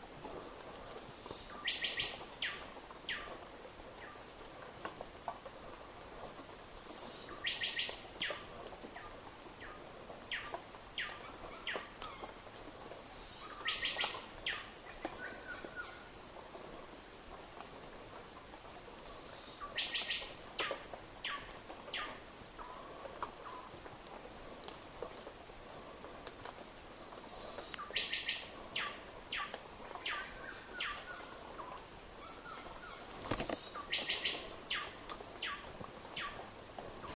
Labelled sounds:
Regent Whistler (Pachycephala schlegelii)
- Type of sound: song